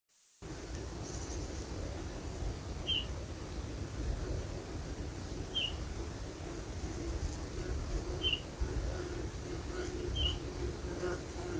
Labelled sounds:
Eurasian Bullfinch (Pyrrhula pyrrhula)
- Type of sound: call
- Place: Luccombe, Isle of Wight, England, United Kingdom
- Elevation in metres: 240
- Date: 2022-08-14 09:00